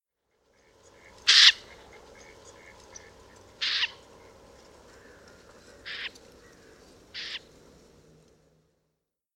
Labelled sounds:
Common Snipe (Gallinago gallinago)
- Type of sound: flight call
- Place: Embassament d'Utxesa-Secà, Segrià, Catalunya, Spain
- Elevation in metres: 150
- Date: 2020-01-04 14:00
- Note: Atypical Calls